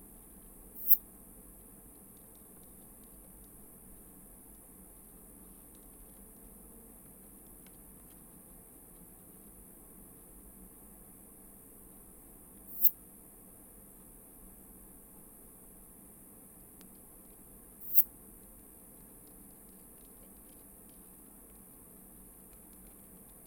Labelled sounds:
Poecilimon affinis
- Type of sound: calling song